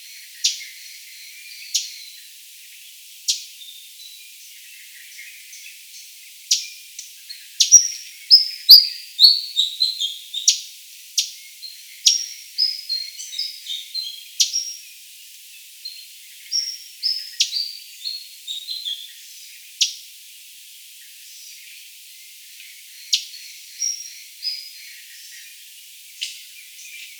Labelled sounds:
Evergreen Forest Warbler (Bradypterus lopezi)
- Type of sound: call